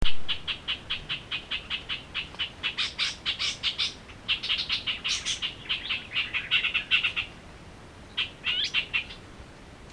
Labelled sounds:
Puff-throated Bulbul (Alophoixus pallidus)
- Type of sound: call
- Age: adult
- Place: Kyaikto (near Ka Dai Dutt), Thaton, Mon State, Myanmar
- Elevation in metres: 1000
- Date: 2016-12-29 08:30